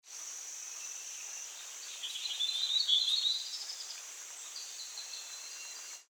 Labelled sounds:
Red-bellied Paradise Flycatcher (Terpsiphone rufiventer)
- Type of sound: song
- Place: Kirimia, Semuliki National Park, Bundibugyo, Western Region, Uganda
- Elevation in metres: 700
- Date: 2015-03-09 10:04